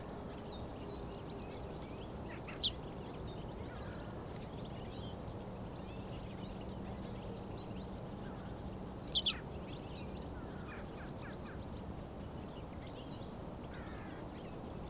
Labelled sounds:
Common Redpoll (Acanthis flammea)
- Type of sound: call